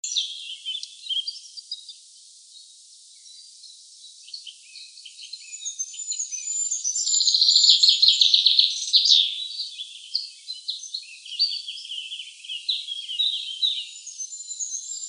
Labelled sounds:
Goldcrest (Regulus regulus)
- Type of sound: song
- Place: Augsburg, Augsburger Stadtwald, Haunstetter Geräumt -dohei, Germany
- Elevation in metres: 500
- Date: 2016-06-27 08:30